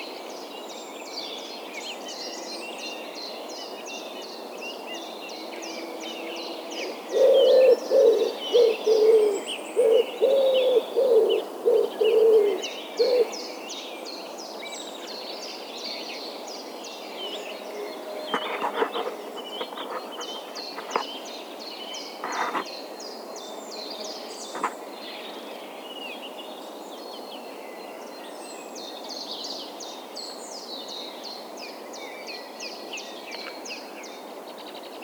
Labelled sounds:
Common Wood Pigeon (Columba palumbus)
- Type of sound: song